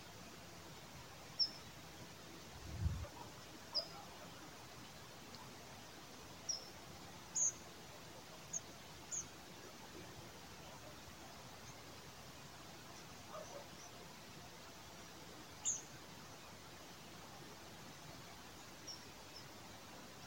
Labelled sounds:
Tree Pipit (Anthus trivialis)
- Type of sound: call, flight call
- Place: Kupina, Općina Oprisavci, Brodsko-posavska županija, Croatia
- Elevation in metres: 80
- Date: 2021-08-27 18:30
- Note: two types of calls; cca. 10 birds foraging and resting on power lines